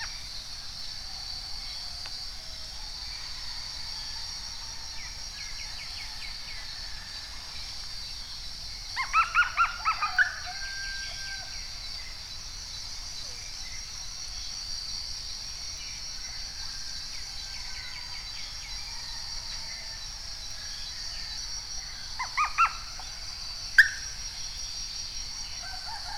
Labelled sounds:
Short-tailed Nighthawk (Lurocalis semitorquatus)
- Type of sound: song